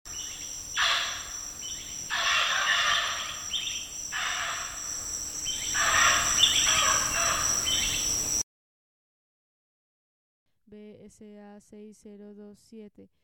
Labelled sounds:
Yellow-throated Flycatcher (Conopias parvus)
- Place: PNN Chiribiquete, cunaré- Amú, Colombia
- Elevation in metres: 350
- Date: 2001-01-02